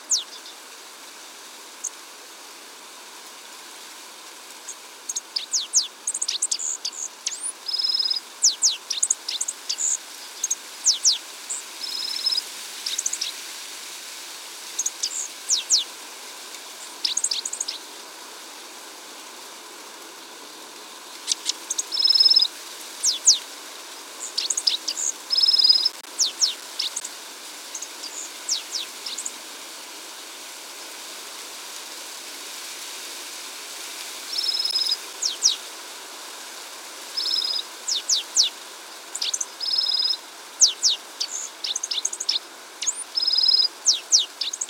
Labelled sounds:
Dark-eyed Junco (Junco hyemalis)
- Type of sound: song